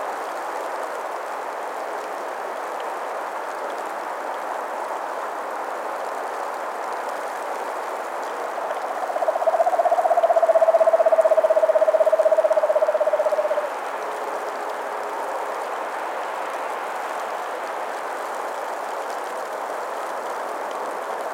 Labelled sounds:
Eastern Screech Owl (Megascops asio)
- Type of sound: call